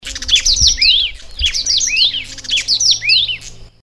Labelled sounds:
Chubb's Cisticola (Cisticola chubbi)
- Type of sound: song
- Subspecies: discolor
- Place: Kilum Ijim Protected Area, Lake Oku, Cameroon
- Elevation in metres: 2300
- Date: 2012-04-04
- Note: several birds duetting next to the road